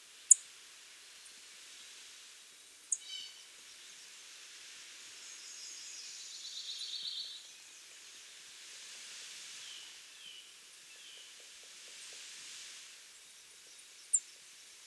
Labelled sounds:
Chipping Sparrow (Spizella passerina)
- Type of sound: call